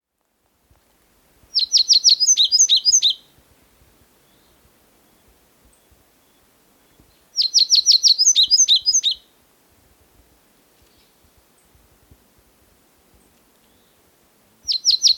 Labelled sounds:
Yellow-eyed Junco (Junco phaeonotus)
- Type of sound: song
- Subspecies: palliatus
- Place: Reef Campground, Carr Canyon, Huachuca Mtns, Cochise County, Arizona, United States
- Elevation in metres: 2200
- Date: 2022-06-05 05:57
- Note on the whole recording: Singing from the lower levels of open pine woodland. The bird preens sometimes in between song phrases